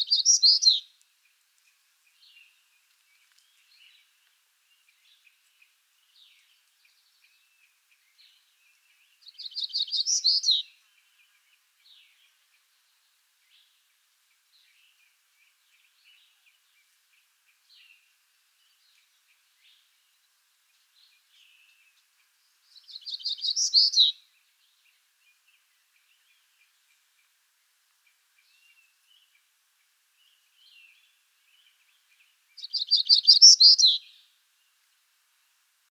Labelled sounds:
Black-throated Grey Warbler (Setophaga nigrescens)
- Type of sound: song